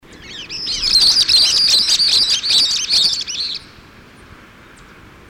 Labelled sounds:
White-collared Swift (Streptoprocne zonaris)
- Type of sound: flight calls
- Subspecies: subtropicalis
- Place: Napo: pass of Cord. de los Guacamayos, Ecuador
- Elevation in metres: 2300
- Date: 1991-12-19 6:40